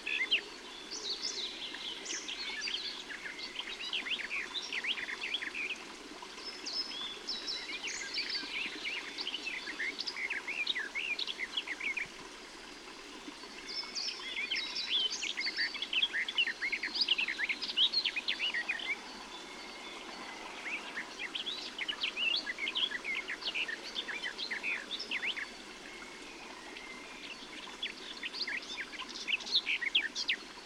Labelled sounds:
Garden Warbler (Sylvia borin)
- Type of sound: song